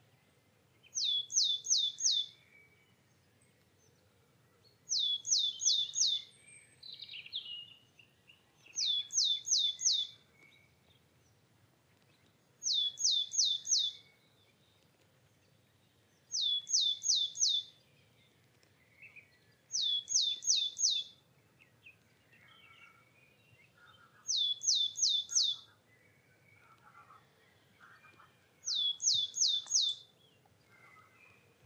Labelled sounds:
Willow Tit (Poecile montanus)
- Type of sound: song